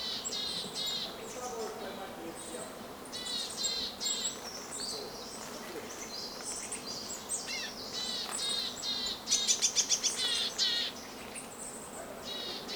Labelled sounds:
Willow Tit (Poecile montanus)
- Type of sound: call